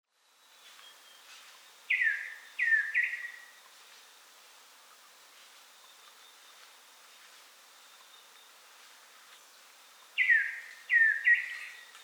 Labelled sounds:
African Emerald Cuckoo (Chrysococcyx cupreus)
- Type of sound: song
- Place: Kanyanchu, Kibale Forest, Uganda
- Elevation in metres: 1400
- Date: 2015-03-05 09:01